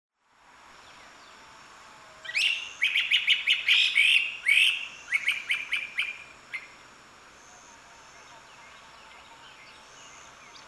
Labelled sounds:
Great Crested Flycatcher (Myiarchus crinitus)
- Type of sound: call
- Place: Merritt Island NWR, Dummitt Grove, Brevard County, Florida, United States
- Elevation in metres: 0
- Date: 2018-04-24 07:47